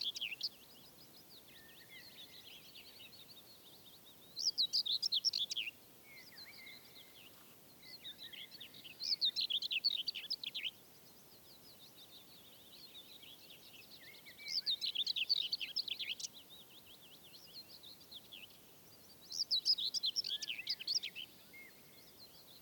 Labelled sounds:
Common Whitethroat (Curruca communis)
- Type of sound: song